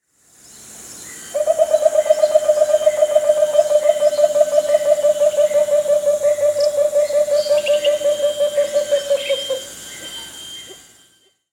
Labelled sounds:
Red-crowned Barbet (Psilopogon rafflesii)
- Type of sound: call
- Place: Lambir Hills National Park, Sarawak, Malaysia
- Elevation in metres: 170
- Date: 2015-07-20 17:00
- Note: Fast call